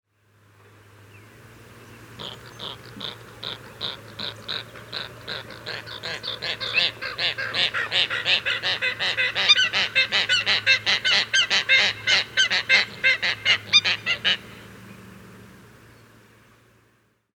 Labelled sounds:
Tasmanian Nativehen (Tribonyx mortierii)
- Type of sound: call
- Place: Eugenana, Devonport City Council, Tasmania, Australia
- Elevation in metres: 30
- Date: 2019-09-10 09:30